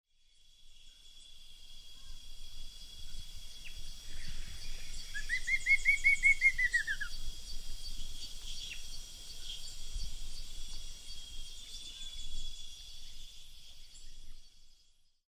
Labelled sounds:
Spot-breasted Antvireo (Dysithamnus stictothorax)
- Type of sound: song
- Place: APA Capivari Monos, São Paulo, SP, Brazil
- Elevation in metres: 760
- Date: 2010-08-01 07:00